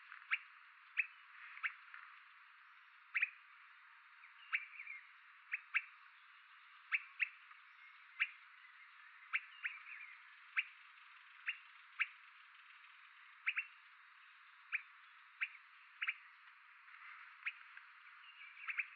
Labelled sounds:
Swainson's Thrush (Catharus ustulatus)
- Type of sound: call